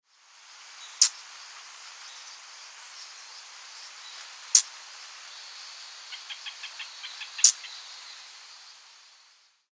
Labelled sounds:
White-throated Hummingbird (Leucochloris albicollis)
- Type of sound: song
- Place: Punta del Este, Maldonado, Uruguay
- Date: 2005-02-15